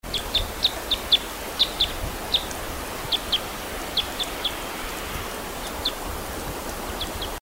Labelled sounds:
Red Crossbill (Loxia curvirostra)
- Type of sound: call
- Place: Clingman's Dome Rd., Great Smoky Mountains National Park, North Carolina, United States
- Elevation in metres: 1800
- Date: 2011-01-19
- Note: Two or three birds flying from one ridge to another. I beleive these are Type 1